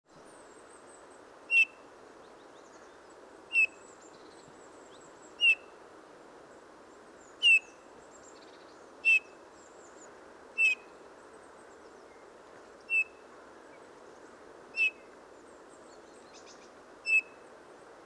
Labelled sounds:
Eurasian Bullfinch (Pyrrhula pyrrhula)
- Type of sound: call
- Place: Ottenby, Öland, Sweden
- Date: 2010-10-13 10:05